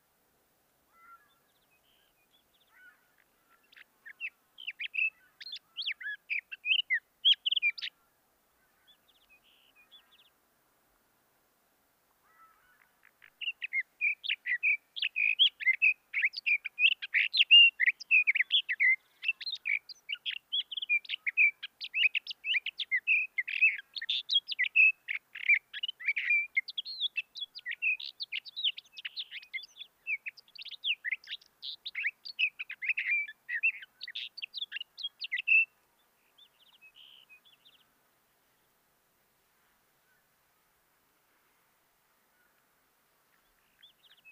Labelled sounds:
Sage Thrasher (Oreoscoptes montanus)
- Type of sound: song